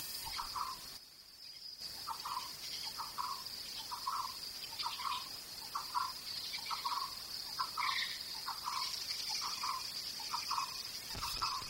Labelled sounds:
Black-browed Barbet (Psilopogon oorti)
- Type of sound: song
- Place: Tapan Road, West Sumatra, Sumatra, Indonesia
- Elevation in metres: 1100
- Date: 2015-03-02 11:00